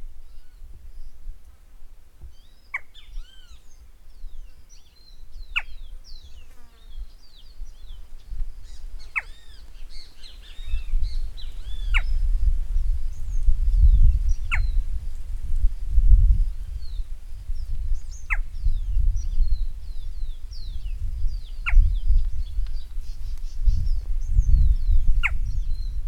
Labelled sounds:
Ash-throated Crake (Mustelirallus albicollis)
- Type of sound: alarm call